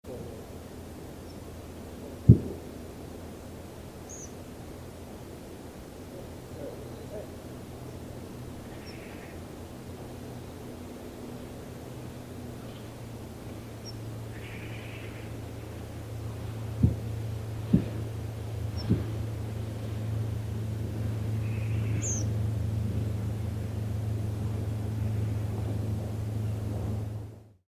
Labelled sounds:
Tree Pipit (Anthus trivialis)
- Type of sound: flight call
- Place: Helsinki, Santahamina, Finland
- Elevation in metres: 10
- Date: 2020-10-24 10:10